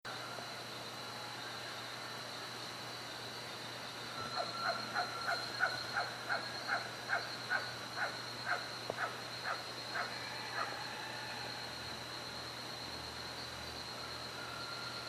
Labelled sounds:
Striped Owl (Asio clamator)
- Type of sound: song
- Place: Juiz de Fora, Minas Gerais, Brazil
- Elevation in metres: 700
- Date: 2012-11-02 04:30